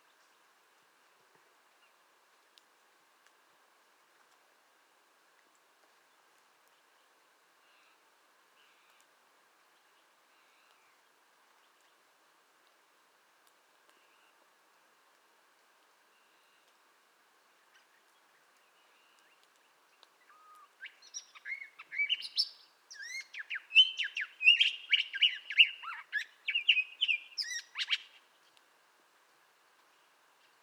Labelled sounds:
Curve-billed Thrasher (Toxostoma curvirostre)